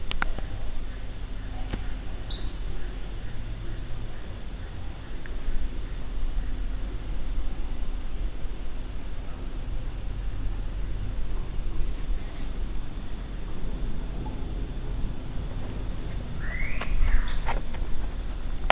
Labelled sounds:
Bornean Whistling Thrush (Myophonus borneensis)
- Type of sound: call
- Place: Mt Kinabalu Nr Park HQ Sabah, Malaysia
- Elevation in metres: 1700
- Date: 2016-03-23 17:30